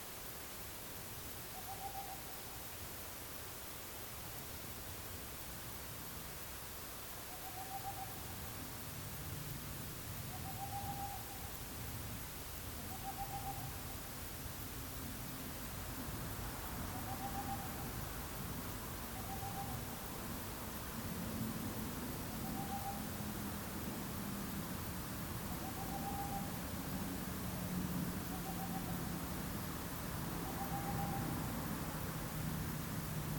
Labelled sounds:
Boreal Owl (Aegolius funereus)
- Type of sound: song